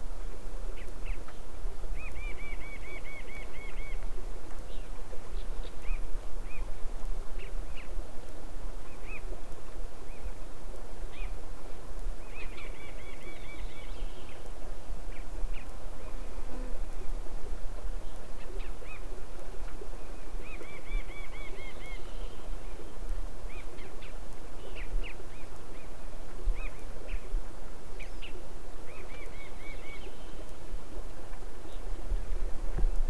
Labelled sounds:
Northern Mountain Cacique (Cacicus leucoramphus)